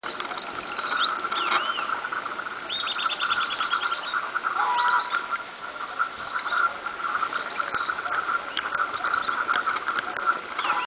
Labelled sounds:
Southern Beardless Tyrannulet (Camptostoma obsoletum)
- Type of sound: song
- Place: Viçosa, Minas Gerais, Brazil
- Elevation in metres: 800
- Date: 2011-07-19 11:00